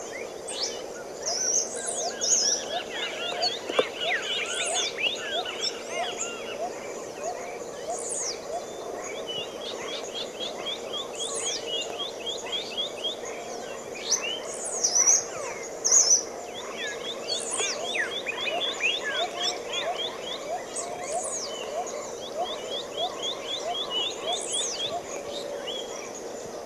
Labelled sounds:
Plain-breasted Ground Dove (Columbina minuta)
- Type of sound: song
- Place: Villa Lola area, Bolivar, Venezuela
- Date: 2002-07-24 06:30
- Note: ID certainty 90%. (Archiv. tape 151 side B track 43 seq. A)